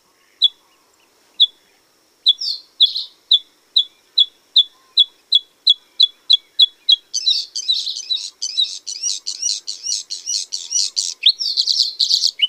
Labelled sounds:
Bluethroat (Luscinia svecica)
- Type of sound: song